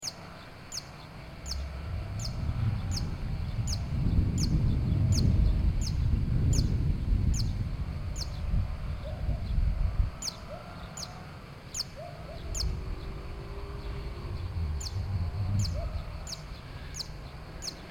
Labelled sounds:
Zitting Cisticola (Cisticola juncidis)
- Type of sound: call
- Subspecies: juncidis
- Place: LIPU Massaciuccoli (near Massaciuccoli), Provincia di Lucca, Toscana, Italy
- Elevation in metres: 0
- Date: 2019-08-07 11:30